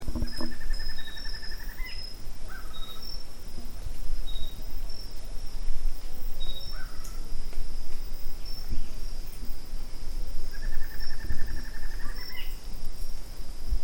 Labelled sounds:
Black-crowned Antshrike (Thamnophilus atrinucha)
- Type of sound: alarm call, song
- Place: Sabanalarga, Antioquia, Colombia
- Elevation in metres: 1000
- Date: 2017-06-14 17:30
- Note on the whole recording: A breeding pair seen and heard on the ground in forest edge. Recording distance was 8 meters